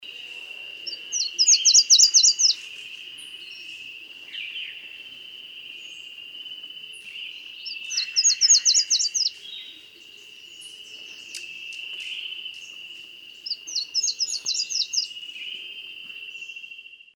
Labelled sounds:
Slate-throated Whitestart (Myioborus miniatus)
- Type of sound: song
- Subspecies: sanctaemartae
- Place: RNA El Dorado, Sierra de Santa Marta, Magdalena, Colombia
- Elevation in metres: 1950
- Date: 2012-04-15 14:21